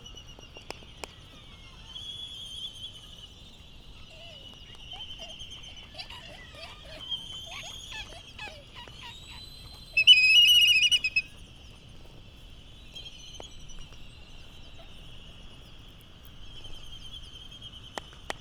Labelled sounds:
Laysan Albatross (Phoebastria immutabilis)
- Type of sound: call